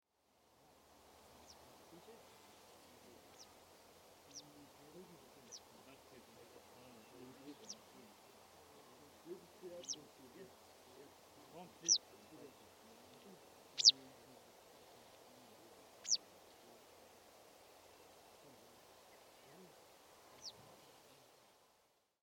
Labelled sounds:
Citrine Wagtail (Motacilla citreola)
- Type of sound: call
- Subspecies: citreola
- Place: Mankhan, Khovd, Mongolia
- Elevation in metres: 1300
- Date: 2022-09-04 07:00